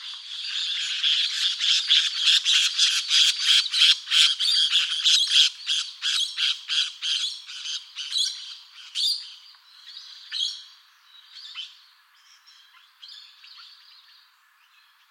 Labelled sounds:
Rusty-faced Parrot (Hapalopsittaca amazonina)
- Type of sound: call
- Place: Onzaga road near Soata, Boyaca, Colombia
- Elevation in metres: 2700
- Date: 2017-01-19 08:00